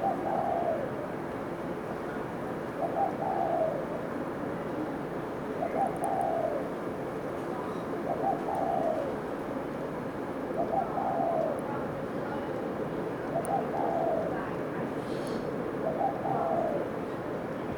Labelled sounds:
Spotted Dove (Spilopelia chinensis)
- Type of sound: song